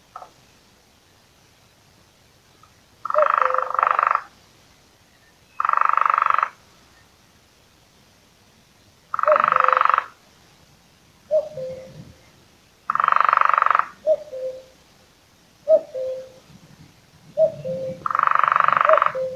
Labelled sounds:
Lesser Spotted Woodpecker (Dryobates minor)
- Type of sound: drumming